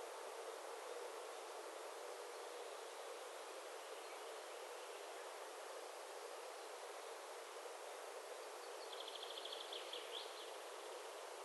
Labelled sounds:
Common Cuckoo (Cuculus canorus)